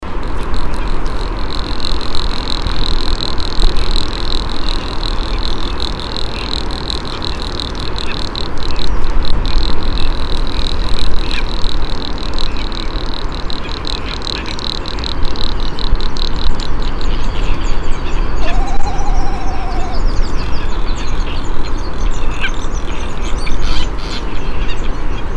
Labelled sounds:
Great Frigatebird (Fregata minor)
- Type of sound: call, flight call
- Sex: female, male
- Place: Sand Island Midway Atoll, United States
- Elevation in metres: 10
- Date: 2012-03-15 12:49
- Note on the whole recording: Great frigate bird soundscape ... parabolic ... very windy